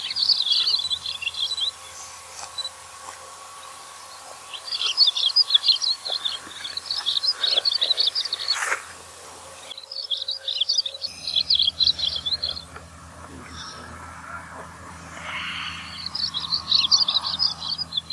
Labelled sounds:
Przevalski's Finch (Urocynchramus pylzowi)
- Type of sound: song